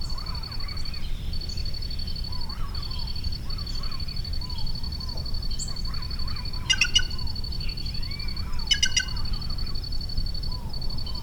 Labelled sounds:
White-naped Jay (Cyanocorax cyanopogon)
- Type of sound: call